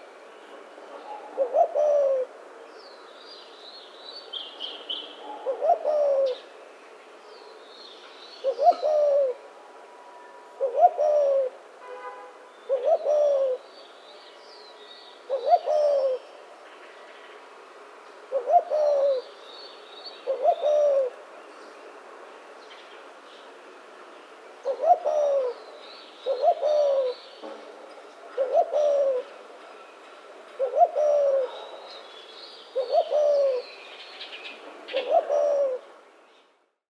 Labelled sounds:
Spotted Dove (Spilopelia chinensis)
- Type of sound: song